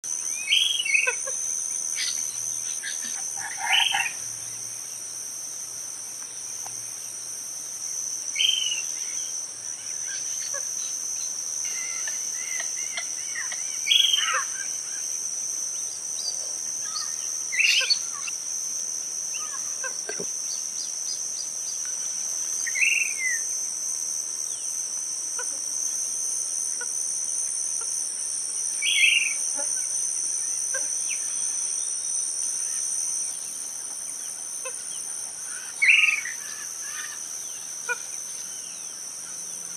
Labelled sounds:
Short-crested Flycatcher (Myiarchus ferox)
- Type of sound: song
- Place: Santa Rita do Novo Destino, Goiás, Chácara Jayrson, Brazil
- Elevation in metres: 500
- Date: 2018-11-16 6:50